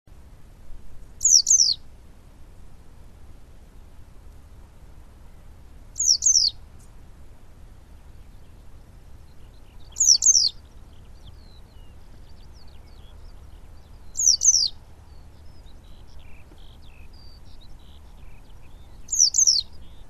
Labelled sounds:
Western Yellow Wagtail (Motacilla flava)
- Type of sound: song
- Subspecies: flava
- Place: Konnunsuo, Lappeenranta, South Karelia, Finland
- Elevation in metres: 50
- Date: 2013-06-10